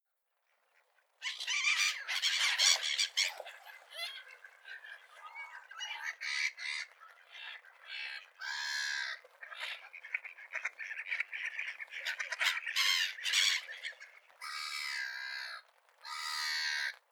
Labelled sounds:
Black-headed Gull (Chroicocephalus ridibundus)
- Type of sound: call
- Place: Baldeneysee, Essen-Bredeney, Ruhrgebiet, Nordrhein-Westfalen, Germany
- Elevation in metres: 50
- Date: 2015-12-25 12:47